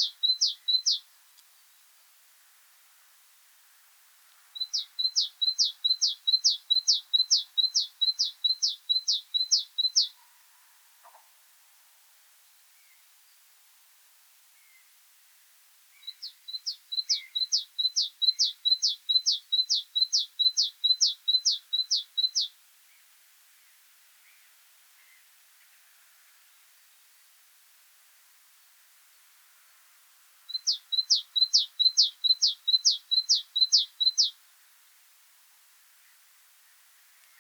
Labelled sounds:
Great Tit (Parus major)
- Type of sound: song